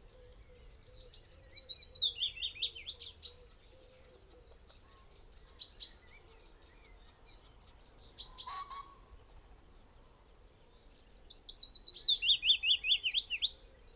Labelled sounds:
Willow Warbler (Phylloscopus trochilus)
- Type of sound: song